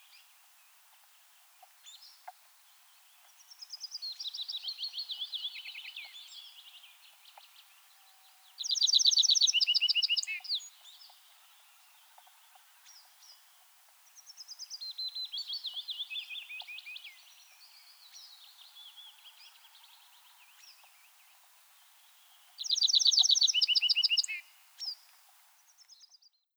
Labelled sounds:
Little Bunting (Emberiza pusilla)
- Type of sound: song